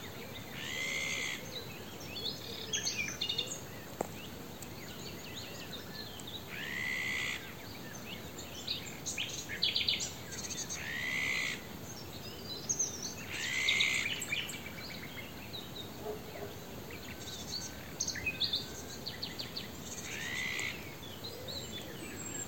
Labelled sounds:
Iberian Magpie (Cyanopica cooki)
- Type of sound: call
- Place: Cuenca Alta del Manzanares (near Soto del Real), Madrid, Comunidad de Madrid, Spain
- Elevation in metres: 900
- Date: 2020-05-02 9:46